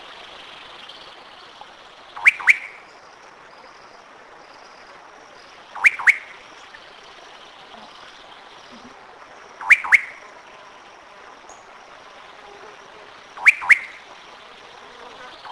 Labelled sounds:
Whiskered Wren (Pheugopedius mystacalis)
- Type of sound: call
- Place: La Mucuy, Merida, Venezuela
- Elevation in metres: 2000
- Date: 2003-03-12 00:00